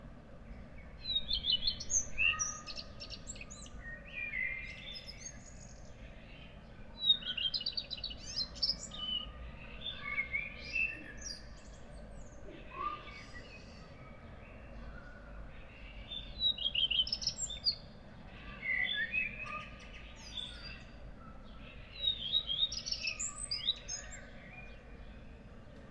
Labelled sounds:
Common Redstart (Phoenicurus phoenicurus)
- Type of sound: song
- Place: Spreewaldplatz (Berlin) (near Berlin), Berlin, Germany
- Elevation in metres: 40
- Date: 2017-05-16 17:00